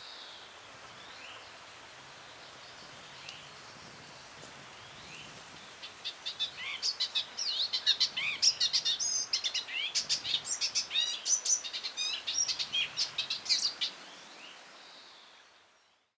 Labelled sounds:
Western Olivaceous Warbler (Iduna opaca)
- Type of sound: song